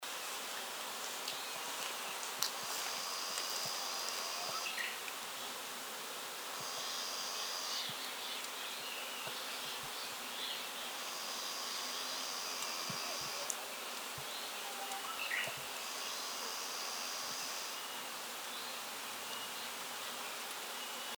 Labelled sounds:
Chinese Bush Warbler (Locustella tacsanowskia)
- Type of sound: song
- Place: Da'anshan, Beijing, Beijing Shi, China
- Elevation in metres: 850
- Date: 2020-06-01 08:00